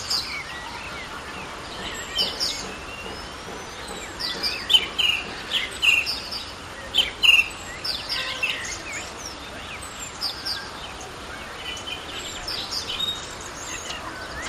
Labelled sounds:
Song Thrush (Turdus philomelos)
- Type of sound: song